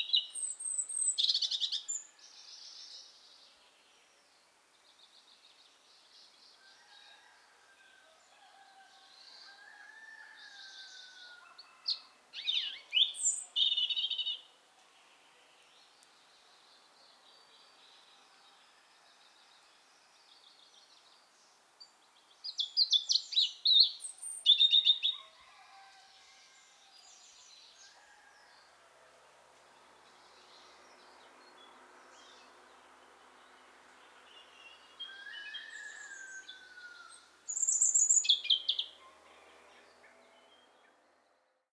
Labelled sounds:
European Robin (Erithacus rubecula)
- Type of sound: song